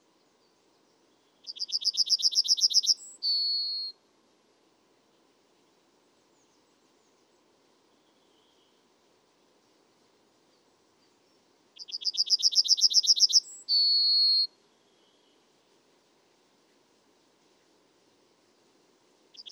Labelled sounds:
Yellowhammer (Emberiza citrinella)
- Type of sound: song
- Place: Baggböle, Umeå, Västerbottens län, Sweden
- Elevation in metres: 10
- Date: 2018-05-08 07:00